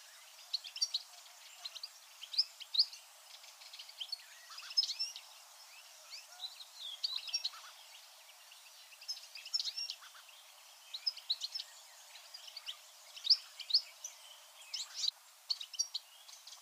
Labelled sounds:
Redwing (Turdus iliacus)